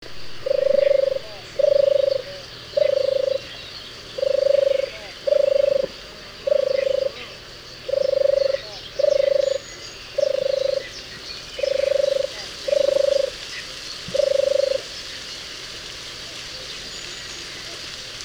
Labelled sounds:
European Turtle Dove (Streptopelia turtur)
- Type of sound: song
- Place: Mézières-en-Brenne, Indre, Centre, France
- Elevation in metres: 90
- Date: 2013-06-11 15:00